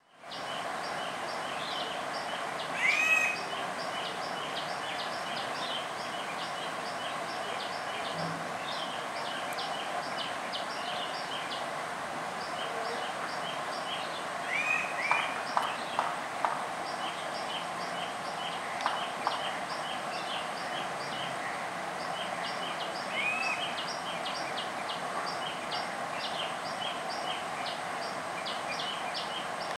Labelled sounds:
Rufous Treepie (Dendrocitta vagabunda)
- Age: juvenile
- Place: Bidhan Park, Durgapur, Bardhaman, West Bengal, India
- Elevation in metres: 80
- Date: 2016-08-23 08:30